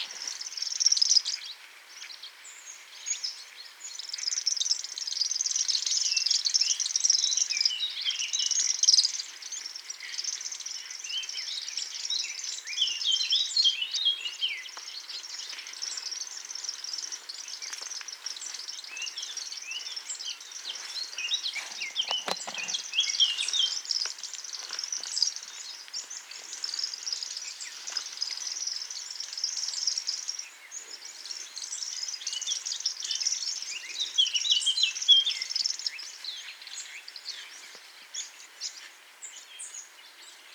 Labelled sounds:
Common Grasshopper Warbler (Locustella naevia)
- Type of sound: song
- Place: Rogliano, Haute-Corse, Corse, France
- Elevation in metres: 0
- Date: 2019-04-13 07:00